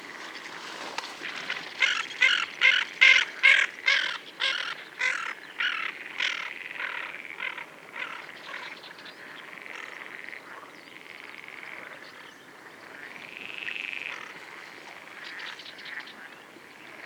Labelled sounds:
Ferruginous Duck (Aythya nyroca)
- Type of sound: call, flight call
- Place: Ersa, Haute-Corse, Corsica, France
- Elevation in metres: 0
- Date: 2019-04-14 07:00